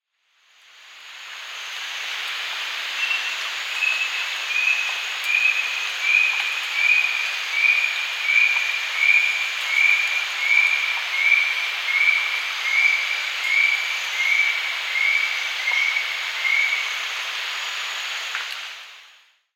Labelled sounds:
Rusty-breasted Cuckoo (Cacomantis sepulcralis)
- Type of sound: song
- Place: Gunung Halimun NP, West Java, Indonesia
- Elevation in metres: 1300
- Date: 2015-02-11 09:00